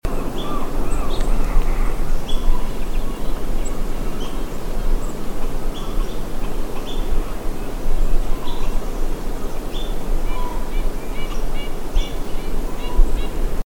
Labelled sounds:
Hammond's Flycatcher (Empidonax hammondii)
- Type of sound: call
- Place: Rocky Point Bird Observatory, Metchosin, Vancouver Island, BC, Canada
- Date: 2012-09-01 07:26